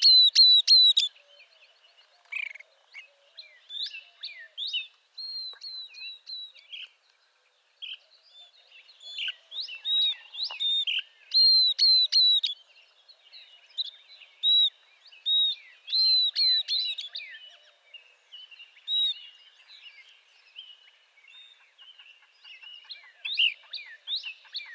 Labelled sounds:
Northern Beardless Tyrannulet (Camptostoma imberbe)
- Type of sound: dawn song